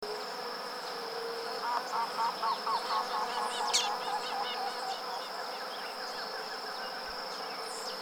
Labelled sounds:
Dark-billed Cuckoo (Coccyzus melacoryphus)
- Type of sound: song
- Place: Ibitinga, São Paulo, Brazil
- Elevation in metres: 500
- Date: 2017-01-29 07:00
- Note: FCF 1910